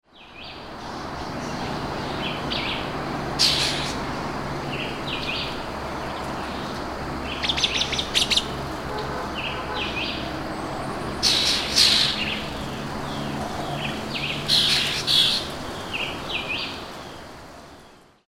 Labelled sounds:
Palmchat (Dulus dominicus)
- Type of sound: call, flight call
- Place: Santo Domingo Botanical Gardens, Dominican Republic
- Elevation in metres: 32
- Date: 2009-04-19
- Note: traffic noise in background; all voc are natural